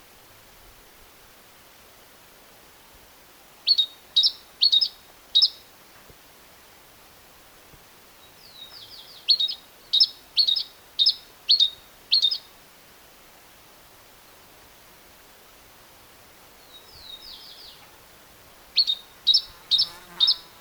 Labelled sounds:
Grey-hooded Sierra Finch (Phrygilus gayi)
- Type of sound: song